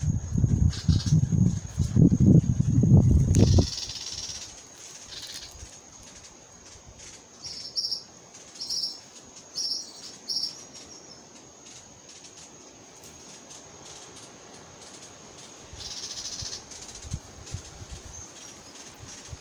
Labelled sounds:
Bay Wren (Cantorchilus nigricapillus)
- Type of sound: call